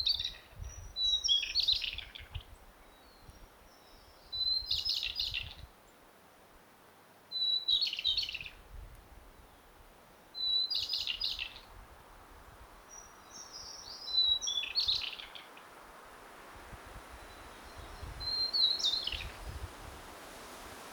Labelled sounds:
Taiwan Shortwing (Brachypteryx goodfellowi)
- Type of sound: song